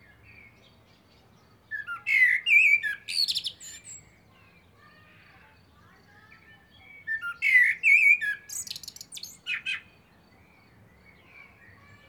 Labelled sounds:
Common Blackbird (Turdus merula)
- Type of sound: song